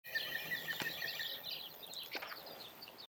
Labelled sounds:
European Green Woodpecker (Picus viridis)
- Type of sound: song
- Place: Riazzino, Locarno, Ticino, Switzerland
- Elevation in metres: 200
- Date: 2017-06-19 09:00